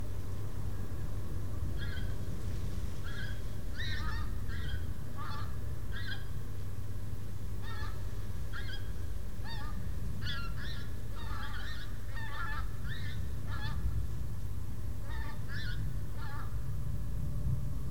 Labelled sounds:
Pink-footed Goose (Anser brachyrhynchus)
- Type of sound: flight call, nocturnal flight call
- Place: Great Britain (near Hunmanby), North Yorkshire, England, United Kingdom
- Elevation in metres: 60
- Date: 2021-11-11 22:00